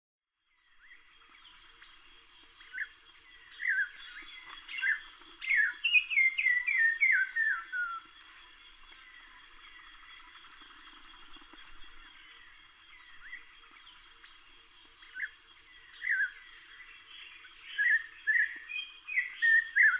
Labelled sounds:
Grey-headed Bristlebill (Bleda canicapillus)
- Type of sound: song
- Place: Atewa Range, Sagyimase, Ghana
- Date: 2022-03-11 07:30